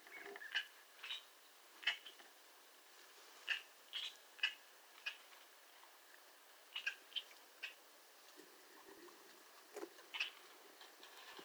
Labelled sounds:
Great-tailed Grackle (Quiscalus mexicanus)